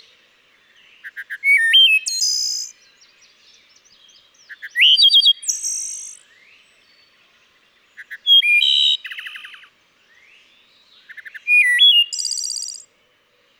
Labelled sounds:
Wood Thrush (Hylocichla mustelina)
- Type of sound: dawn song